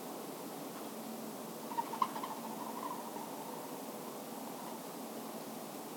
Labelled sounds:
Common Crane (Grus grus)
- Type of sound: nocturnal flight call
- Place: Voorschoten, Voorschoten, Zuid-Holland, Netherlands
- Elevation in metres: 0
- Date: 2021-02-18 22:30
- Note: NFC. Amplified and filtered with high- and low-pass